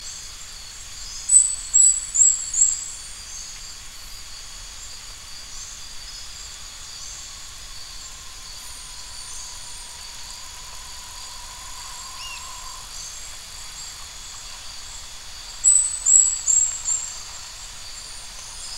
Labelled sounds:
Golden-spangled Piculet (Picumnus exilis)
- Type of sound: song
- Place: Crasto forest, Sergipe, Brazil
- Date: 2004-02-02 17:00
- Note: ID certainty 100%. (Archiv. tape 305 side B track 36 seq. A)